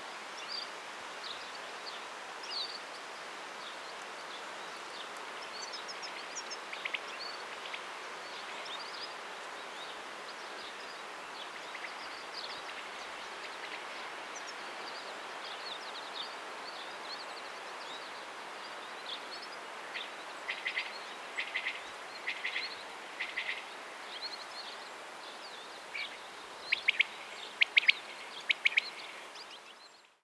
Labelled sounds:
Common Quail (Coturnix coturnix)
- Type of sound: song